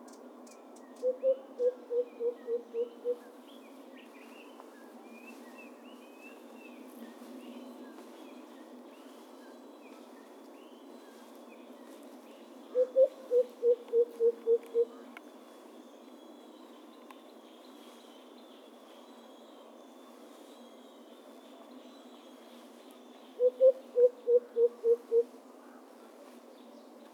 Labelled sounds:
Blue-headed Coucal (Centropus monachus)
- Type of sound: song